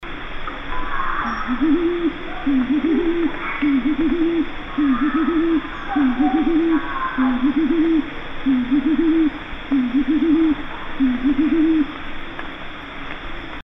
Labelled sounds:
Zoe's Imperial Pigeon (Ducula zoeae)
- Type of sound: song
- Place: Keki Lodge area, Madang Province, Papua New Guinea
- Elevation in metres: 850
- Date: 2015-07-31 16:05
- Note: Same bird as XC267881